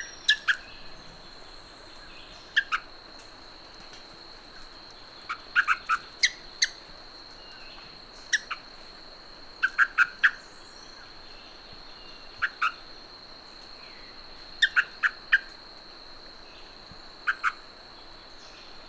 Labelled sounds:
Chestnut-bellied Thrush (Turdus fulviventris)
- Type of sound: call